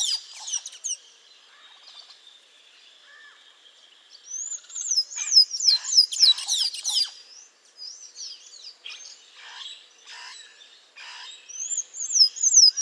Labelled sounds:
Sayaca Tanager (Thraupis sayaca)
- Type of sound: song